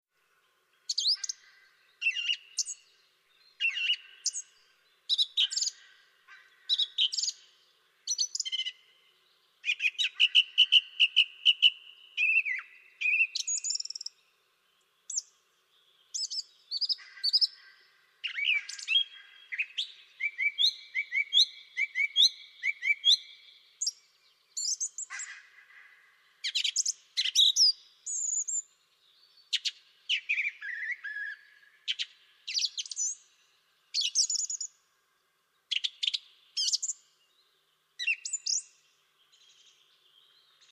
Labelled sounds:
Song Thrush (Turdus philomelos)
- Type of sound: song
- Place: Amperna, Brevik, Västergötland, Sweden
- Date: 2008-05-20